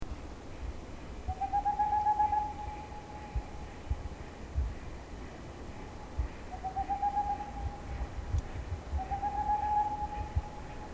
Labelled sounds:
Boreal Owl (Aegolius funereus)
- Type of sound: song
- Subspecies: funereus
- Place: Netherlands -, Netherlands
- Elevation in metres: 20
- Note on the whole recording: Small and probably vulnerable population